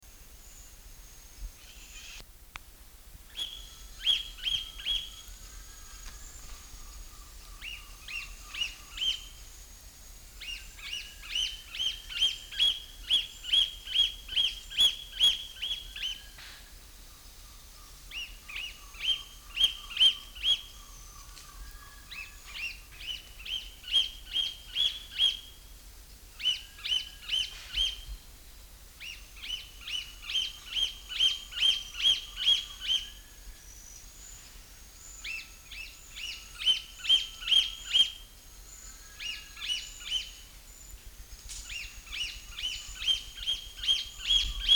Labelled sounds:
Wing-banded Antbird (Myrmornis torquata)
- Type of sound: song
- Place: Cristalino Jungle Lodge, MT, Brazil
- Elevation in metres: 240
- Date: 2004-06-08
- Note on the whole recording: Previously published on AVoCet as AV10139. Certainty: 100%. ID determined by: not specifically indicated; recordist normally sees birds recorded and indicates if any question; matches XC cuts. Response to playback. GPS: Google Earth